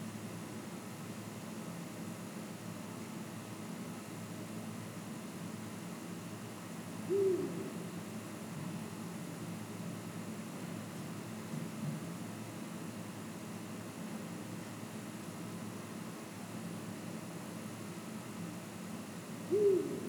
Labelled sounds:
Eurasian Eagle-Owl (Bubo bubo)
- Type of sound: song